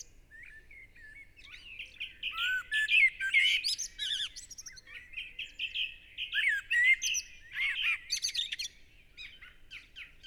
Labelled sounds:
Common Blackbird (Turdus merula)
- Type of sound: song